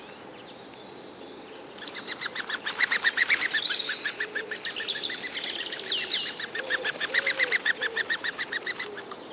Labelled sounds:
Stock Dove (Columba oenas)
- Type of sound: flight call, wing beats
- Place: Marly-le-Roi, Yvelines, Île-de-France, France
- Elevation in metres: 130
- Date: 2018-04-29 09:00